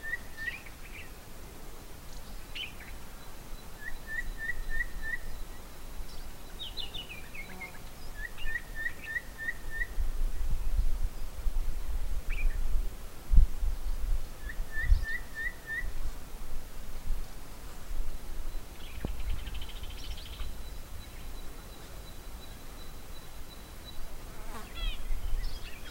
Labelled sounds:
Cape Batis (Batis capensis)
- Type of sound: call